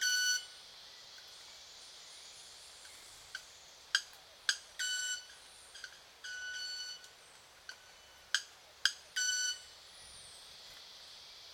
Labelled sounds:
Club-winged Manakin (Machaeropterus deliciosus)
- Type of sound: song